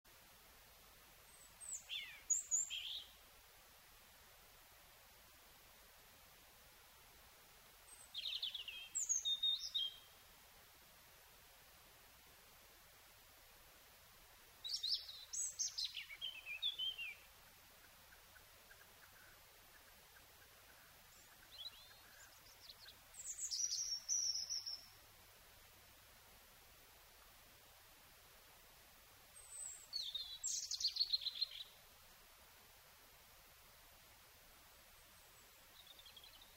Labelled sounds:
European Robin (Erithacus rubecula)
- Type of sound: song
- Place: Córdoba, Córdoba, Andalucía, Spain
- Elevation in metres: 180
- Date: 2018-02-22